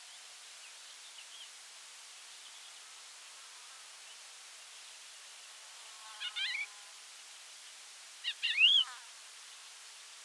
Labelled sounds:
Thekla's Lark (Galerida theklae)